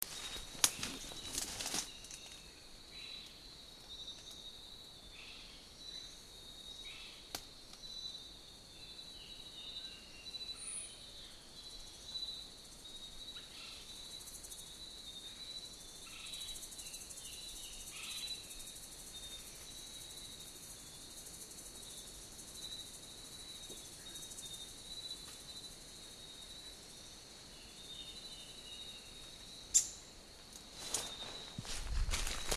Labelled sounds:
Chestnut-crowned Gnateater (Conopophaga castaneiceps)
- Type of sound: song
- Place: Santa Cecilia, Serrania de San Lucas, Colombia
- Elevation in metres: 1550
- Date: 2010-01-07 06:00